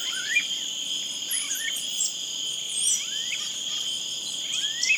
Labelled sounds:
Smooth-billed Ani (Crotophaga ani)
- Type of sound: song
- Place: Nunchía, Casanare, Colombia
- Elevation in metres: 260
- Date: 2012-02-21 07:27